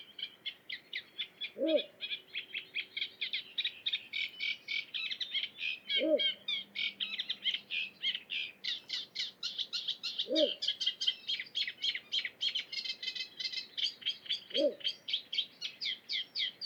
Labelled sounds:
Little Bittern (Ixobrychus minutus)
- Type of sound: song